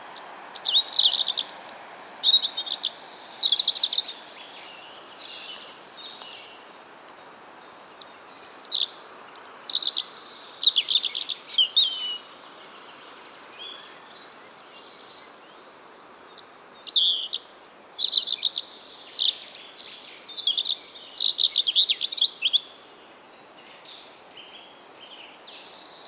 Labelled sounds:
European Robin (Erithacus rubecula)
- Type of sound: song